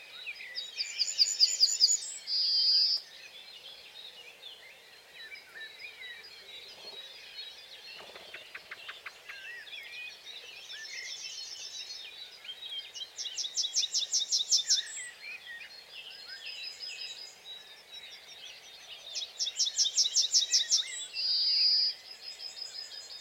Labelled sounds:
Yellowhammer (Emberiza citrinella)
- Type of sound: song